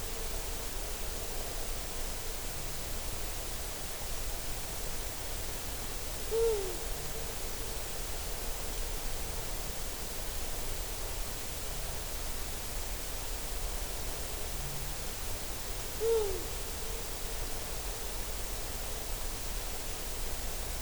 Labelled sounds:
Long-eared Owl (Asio otus)